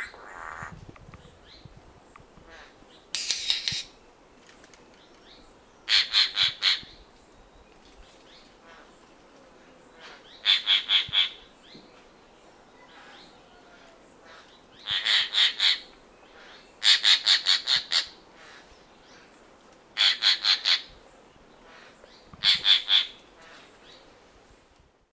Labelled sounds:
Inca Jay (Cyanocorax yncas)